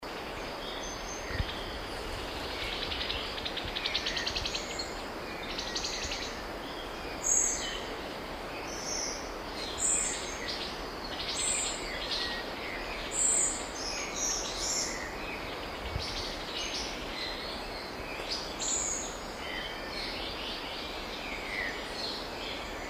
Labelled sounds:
Olive-green Tanager (Orthogonys chloricterus)
- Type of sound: call
- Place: Reserva Ecológica de Guapiaçu, RJ, Brazil
- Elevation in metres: 70
- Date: 2008-08-27 15:30